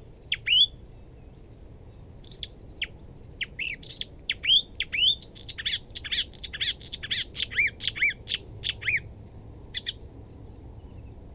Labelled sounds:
Marsh Warbler (Acrocephalus palustris)
- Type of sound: song